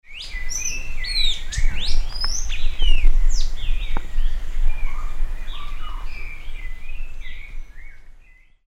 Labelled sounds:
Black-goggled Tanager (Trichothraupis melanops)
- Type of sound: song
- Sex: male
- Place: APA Capivari Monos, São Paulo, SP, Brazil
- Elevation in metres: 700
- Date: 2010-01-08 06:30